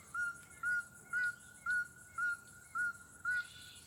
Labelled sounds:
Pale-vented Bush-hen (Amaurornis moluccana)
- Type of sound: call
- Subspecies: ruficrissa
- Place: Aspley, Brisbane City, Queensland, Australia
- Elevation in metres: 30
- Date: 2019-11-24 05:52